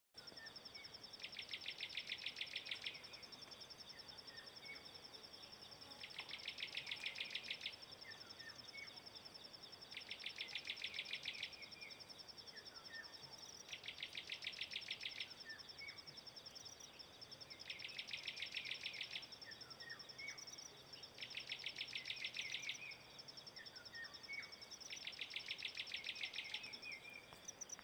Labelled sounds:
Grey-backed Camaroptera (Camaroptera brevicaudata)
- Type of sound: call
- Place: kwakilusu, oloitoktok, Kenya
- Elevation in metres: 1400
- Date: 2020-04-20 14:47